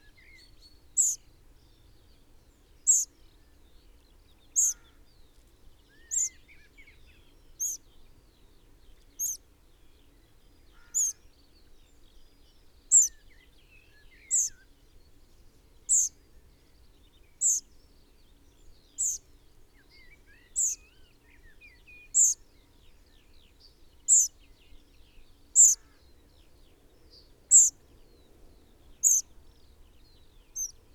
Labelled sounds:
Eurasian Wren (Troglodytes troglodytes)